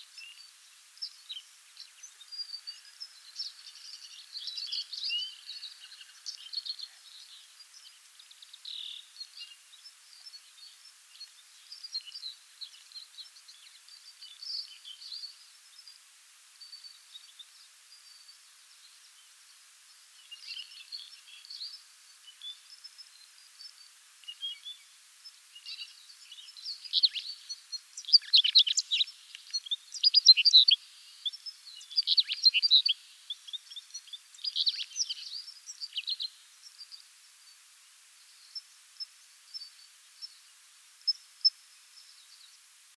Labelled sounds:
Lawrence's Goldfinch (Spinus lawrencei)